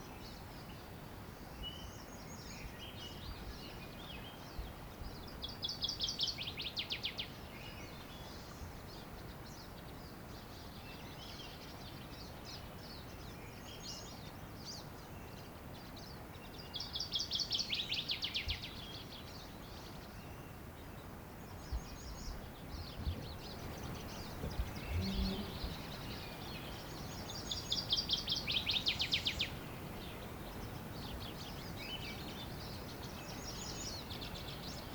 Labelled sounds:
Northern Waterthrush (Parkesia noveboracensis)
- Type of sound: song